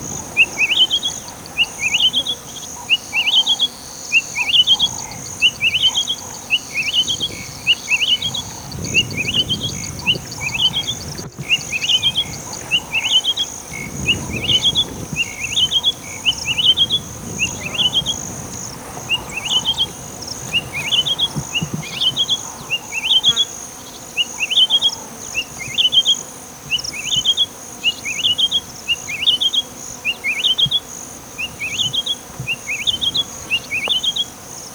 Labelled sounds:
Yellow-throated Longclaw (Macronyx croceus)
- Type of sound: song
- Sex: male
- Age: adult
- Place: Ruma (near Kwoyo), Central, Homa Bay County, Kenya
- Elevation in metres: 1200
- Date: 2023-06-02 16:00